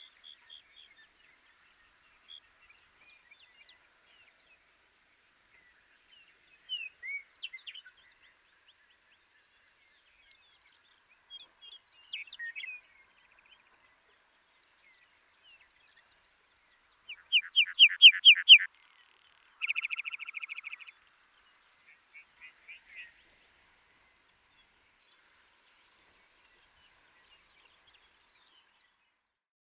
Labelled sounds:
Lark Bunting (Calamospiza melanocorys)
- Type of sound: song